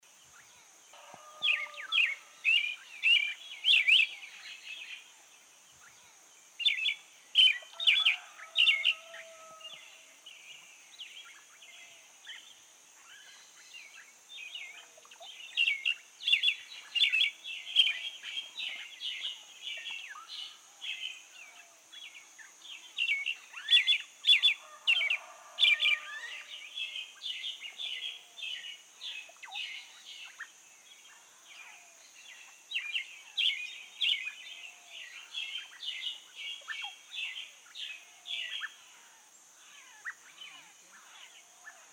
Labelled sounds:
Black-billed Thrush (Turdus ignobilis)
- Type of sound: call, song, calls
- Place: Rio Chandless, Parque Estadual Chandless, Manoel Urbano, Acre, Brazil
- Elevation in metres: 190
- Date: 2008-02-15 14:45